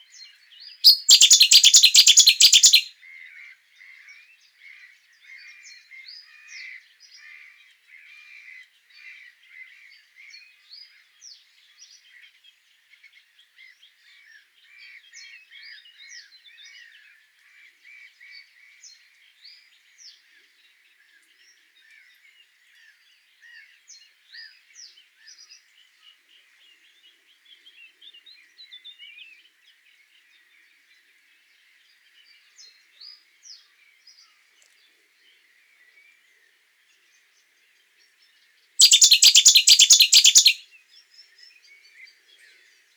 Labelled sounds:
Cetti's Warbler (Cettia cetti)
- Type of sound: song